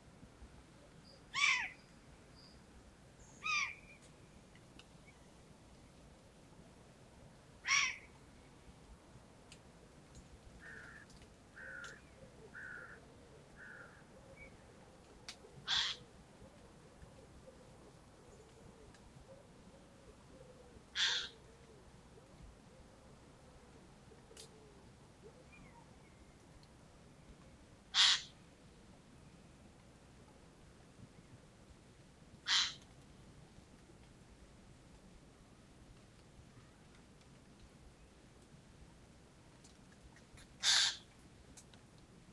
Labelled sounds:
Eurasian Jay (Garrulus glandarius)
- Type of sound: call